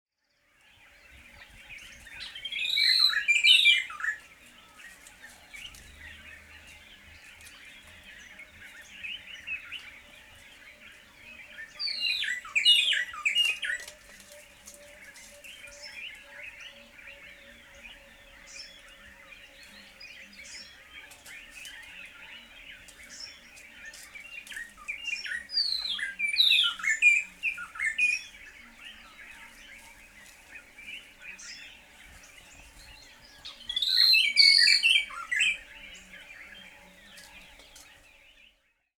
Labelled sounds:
White-browed Robin-Chat (Cossypha heuglini)
- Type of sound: song
- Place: Kafue National Park, Zambia
- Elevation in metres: 1100
- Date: 2023-08-22 06:30